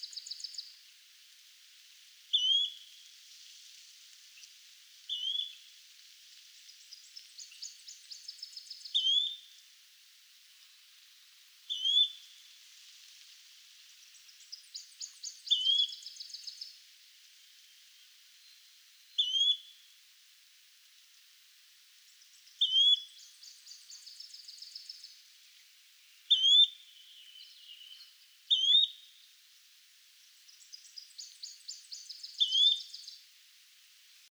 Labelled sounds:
Yellow-bellied Flycatcher (Empidonax flaviventris)
- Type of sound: call